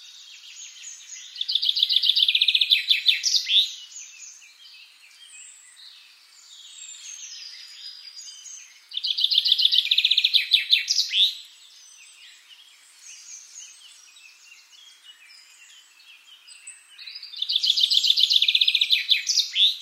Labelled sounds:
Common Chaffinch (Fringilla coelebs)
- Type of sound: song